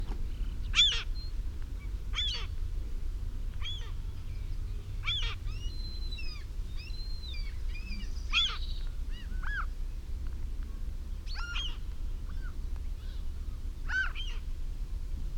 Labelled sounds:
Common Gull (Larus canus)
- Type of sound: call, flight call
- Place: Ryedale District (near West Lutton), North Yorkshire, England, United Kingdom
- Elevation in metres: 90
- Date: 2009-03-31
- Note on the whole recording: Mew gull call ... not filtered ... parabolic ... background noise ... recorded early morning